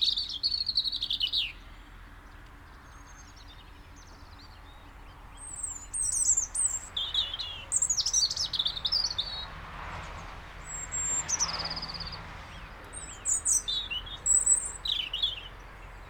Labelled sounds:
European Robin (Erithacus rubecula)
- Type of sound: song